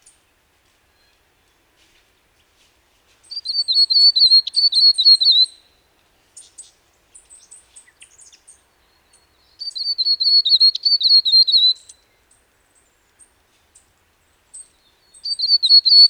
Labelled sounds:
Scarlet Robin (Petroica boodang)
- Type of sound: song